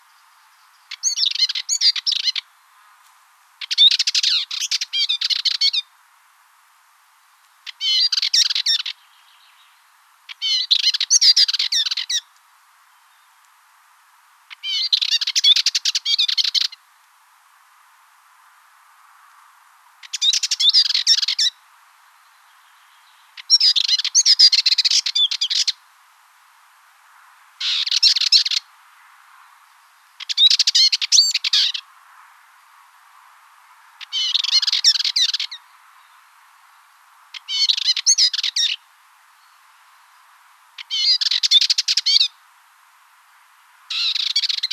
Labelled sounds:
Dartford Warbler (Curruca undata)
- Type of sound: song
- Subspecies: undata
- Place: Teulada, Provincia di Cagliari, Sardegna, Italy
- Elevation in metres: 140
- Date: 2017-05-09 10:30
- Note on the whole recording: Mediterranean scrubland/maquis vegetation